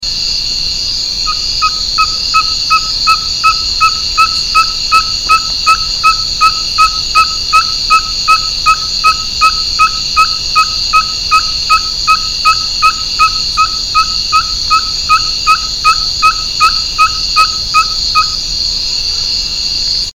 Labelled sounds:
Ferruginous Pygmy Owl (Glaucidium brasilianum)
- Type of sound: song
- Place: La Ventosa, Oaxaca, Mexico
- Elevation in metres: 20
- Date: 2008-10-19 22:00
- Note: selva baja caducifolia. el archivo fue amplificado con software de audio